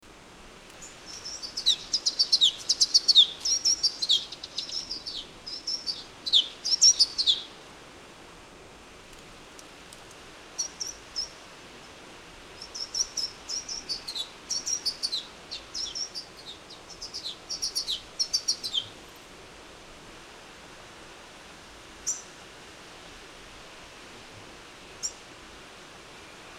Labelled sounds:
Golden-backed Mountain Tanager (Cnemathraupis aureodorsalis)
- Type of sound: call
- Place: Bosque Unchog, Huanuco, Peru
- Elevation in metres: 3600
- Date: 2013-11-19 09:00